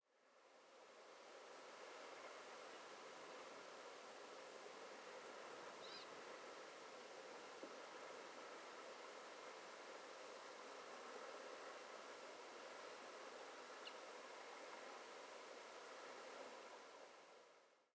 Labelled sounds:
Brambling (Fringilla montifringilla)
- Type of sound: nocturnal flight call
- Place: Landsort, Nynäshamn Municipality, Stockholms län, Sweden
- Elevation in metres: 10
- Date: 2022-09-18 01:00